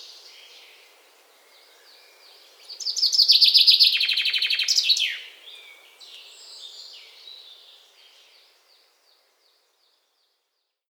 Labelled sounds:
Common Chaffinch (Fringilla coelebs)